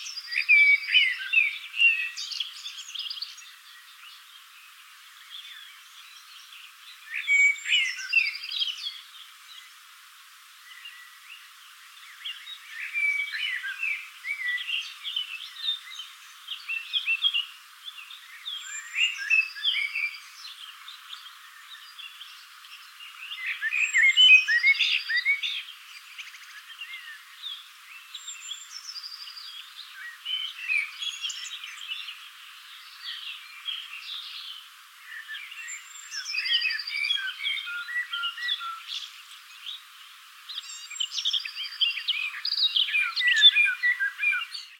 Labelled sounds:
Common Blackbird (Turdus merula)
- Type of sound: song